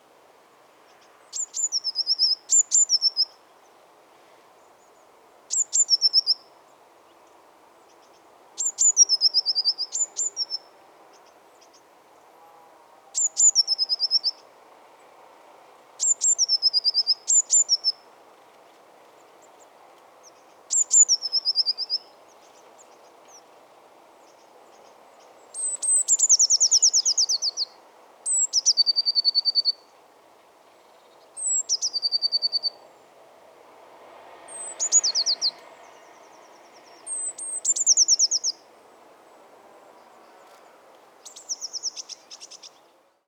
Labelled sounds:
Eurasian Blue Tit (Cyanistes caeruleus)